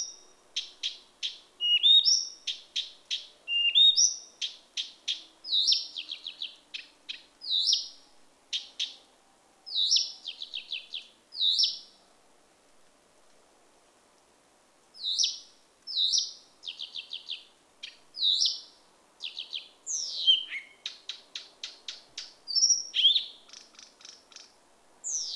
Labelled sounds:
Blyth's Reed Warbler (Acrocephalus dumetorum)